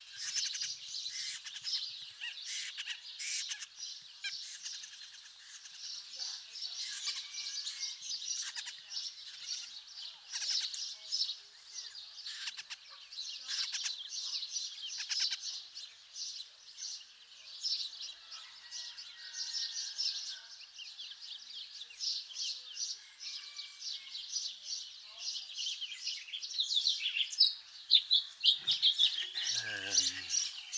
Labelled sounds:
Grey-breasted Woodpecker (Melanerpes hypopolius)
- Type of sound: begging call, call
- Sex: male
- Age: juvenile
- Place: Rojas de Cuauhtémoc, Rojas de Cuauhtémoc, Oaxaca, Mexico
- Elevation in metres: 1600
- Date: 2021-06-19 11:30